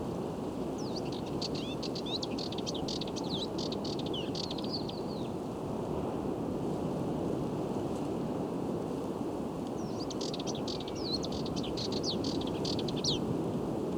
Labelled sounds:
Sardinian Warbler (Curruca melanocephala)
- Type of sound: song
- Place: Le Grau du Roi, France
- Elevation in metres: 0
- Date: 2018-03-31 07:00